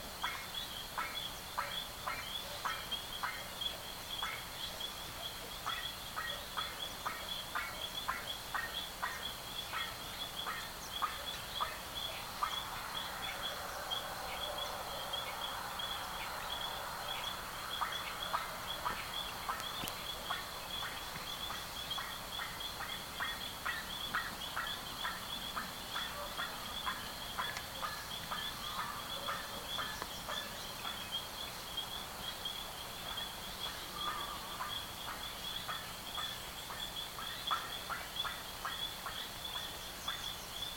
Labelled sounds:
Cauca Guan (Penelope perspicax)
- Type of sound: song